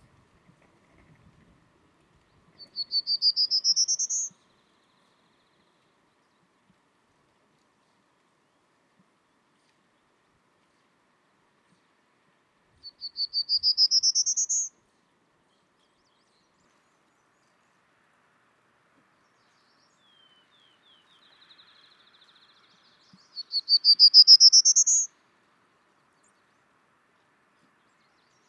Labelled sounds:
Prairie Warbler (Setophaga discolor)
- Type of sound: song